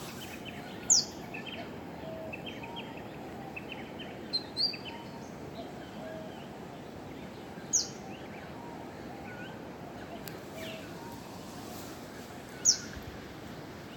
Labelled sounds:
Mistletoebird (Dicaeum hirundinaceum)
- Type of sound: song
- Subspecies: hirundinaceum
- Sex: female
- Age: adult
- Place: Tiwi, City of Darwin, Northern Territory, Australia
- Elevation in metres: 10
- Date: 2023-02-08 07:55
- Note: single female vocalising while foraging